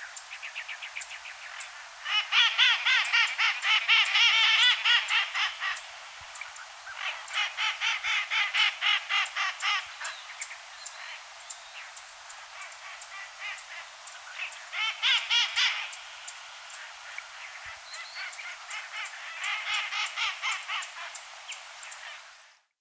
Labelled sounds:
Red-masked Parakeet (Psittacara erythrogenys)
- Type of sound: call